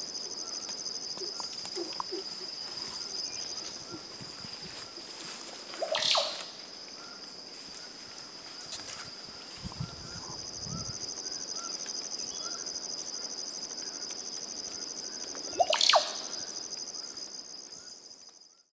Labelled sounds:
Russet-backed Oropendola (Psarocolius angustifrons)
- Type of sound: song